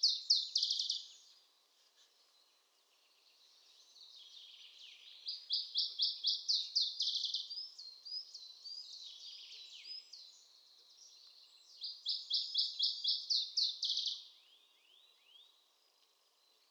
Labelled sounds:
Iberian Chiffchaff (Phylloscopus ibericus)
- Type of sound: song